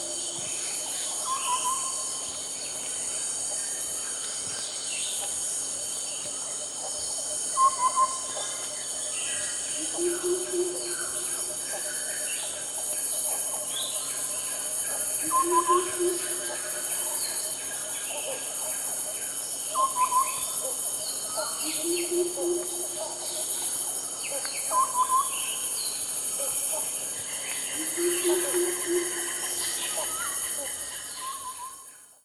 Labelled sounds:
Sunda Scimitar Babbler (Pomatorhinus bornensis)
- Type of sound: song